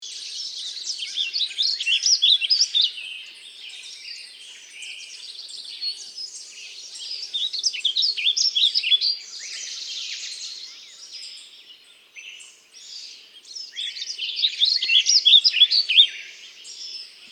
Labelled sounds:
Warbling Vireo (Vireo gilvus)
- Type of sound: song
- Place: Garberville, Humboldt County, California, United States
- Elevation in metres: 160
- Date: 2014-05-17 06:09